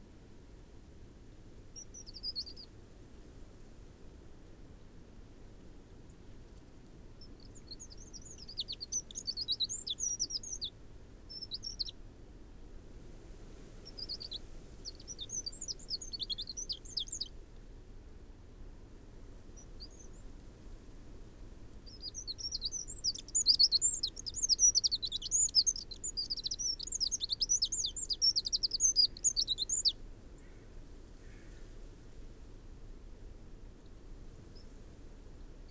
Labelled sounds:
Eurasian Wren (Troglodytes troglodytes)